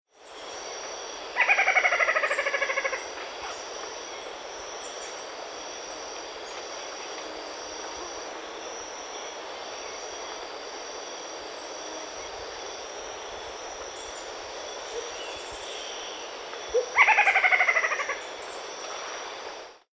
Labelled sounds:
Golden-headed Quetzal (Pharomachrus auriceps)
- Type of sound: call
- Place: PN Tatamá, Montezuma trail near Pueblo Rico, Risaralda, Colombia
- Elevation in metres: 1600
- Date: 2010-01-01 11:50